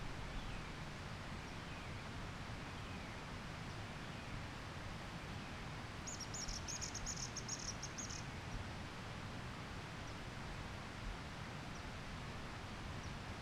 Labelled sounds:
Torrent Tyrannulet (Serpophaga cinerea)
- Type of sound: song
- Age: adult
- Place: Sendero PRN Paramo de Miraflores - Garzon, Huila, Colombia
- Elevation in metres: 1900
- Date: 2023-01-14 08:00